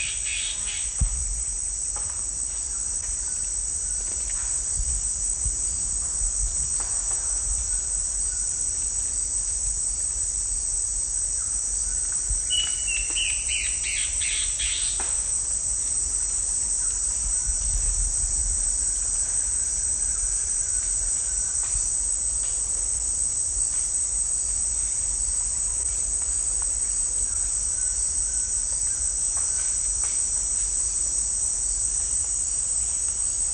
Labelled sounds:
Peruvian Warbling Antbird (Hypocnemis peruviana)
- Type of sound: song